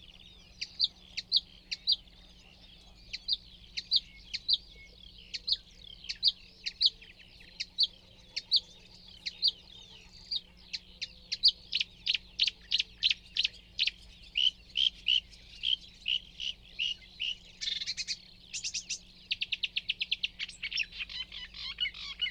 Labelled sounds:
Marsh Warbler (Acrocephalus palustris)
- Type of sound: song